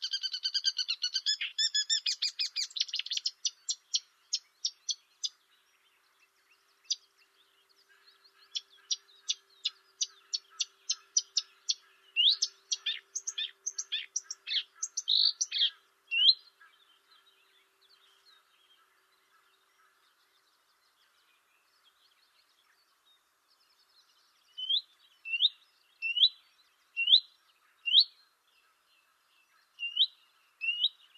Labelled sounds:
Marsh Warbler (Acrocephalus palustris)
- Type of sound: song